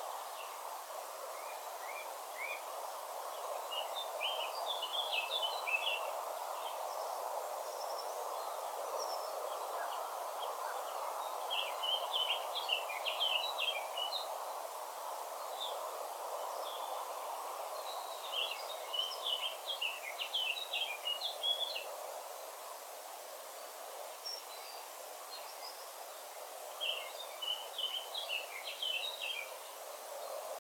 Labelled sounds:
Eurasian Blackcap (Sylvia atricapilla)
- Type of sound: song